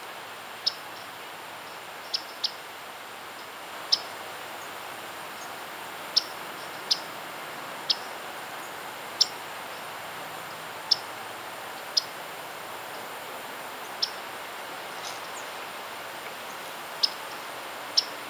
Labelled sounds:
Myrtle Warbler (Setophaga coronata)
- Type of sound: call